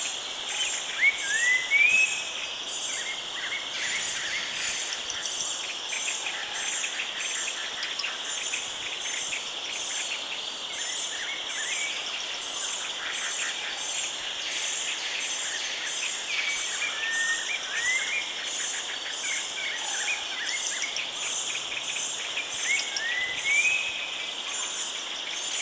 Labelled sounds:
Tanzanian Illadopsis (Illadopsis distans)